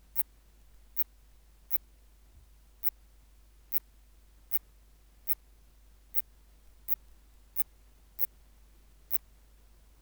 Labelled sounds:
Mediterranean Katydid (Phaneroptera nana)
- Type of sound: ? calling song